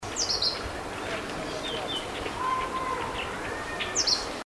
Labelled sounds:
Rufous-vented Yuhina (Yuhina occipitalis)
- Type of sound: call
- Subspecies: chloronotus
- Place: Lamperi Royal Botanical Park, Bhutan
- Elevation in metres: 2800
- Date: 2012-11-06 13:30